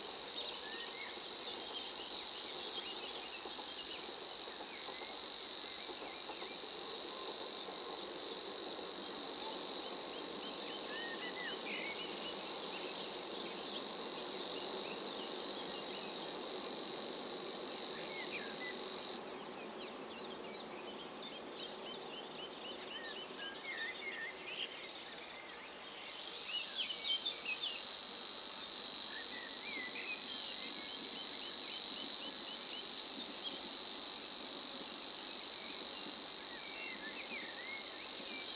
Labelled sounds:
Savi's Warbler (Locustella luscinioides)